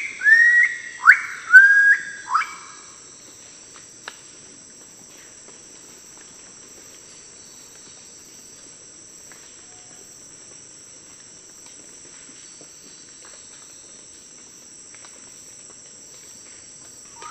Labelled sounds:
Pale-billed Sicklebill (Drepanornis bruijnii)
- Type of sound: song